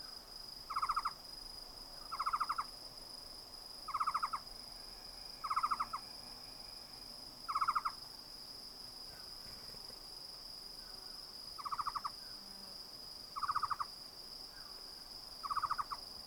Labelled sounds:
Tepui Antpitta (Myrmothera simplex)
- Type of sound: call
- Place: KM756, Troncal 10, Sierra de Lema, Bolívar, Venezuela
- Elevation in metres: 1400
- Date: 2013-02-09 16:47